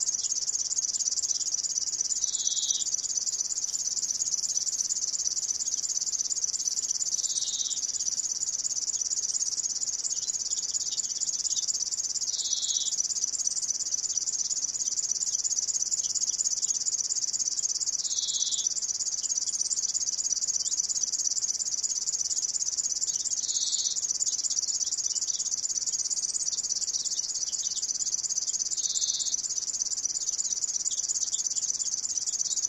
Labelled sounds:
River Warbler (Locustella fluviatilis)
- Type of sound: song